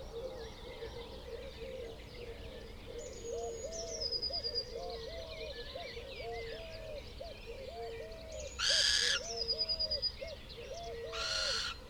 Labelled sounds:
Little Owl (Athene noctua)
- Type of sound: call